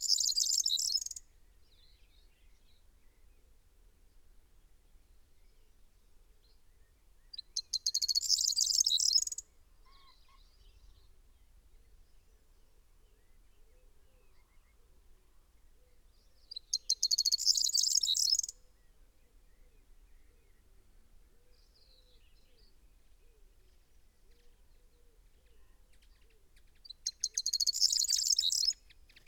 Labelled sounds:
Corn Bunting (Emberiza calandra)
- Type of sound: song